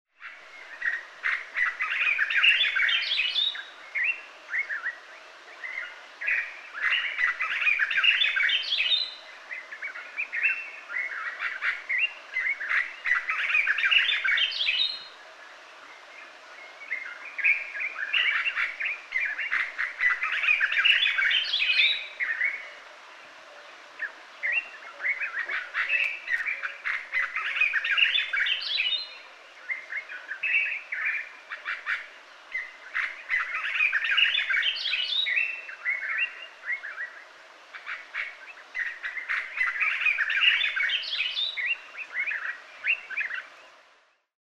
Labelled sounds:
Little Greenbul (Eurillas virens)
- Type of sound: song
- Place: Mutinondo Wilderness area, Northern Province, Zambia
- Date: 2016-09-14 06:00